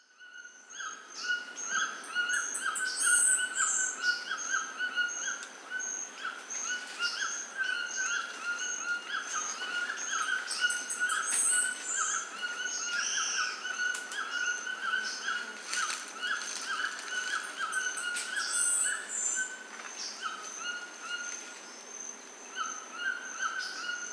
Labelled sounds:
Pectoral Sparrow (Arremon taciturnus)
- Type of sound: song
- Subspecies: axillaris
- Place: Finca La Envidia, Vereda Puna Puna, Tame, Arauca, Colombia
- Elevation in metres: 305
- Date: 2015-04-02 06:20